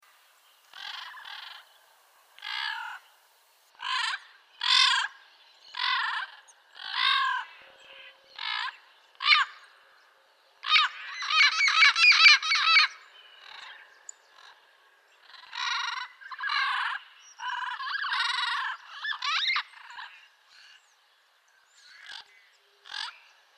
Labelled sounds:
Turquoise-fronted Amazon (Amazona aestiva)
- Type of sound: call
- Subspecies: xanthopteryx
- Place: Reserva Paraba Frente Roja (Armonia), Departamento de Cochabamba, Bolivia
- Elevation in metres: 1500
- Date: 2021-11-21 06:31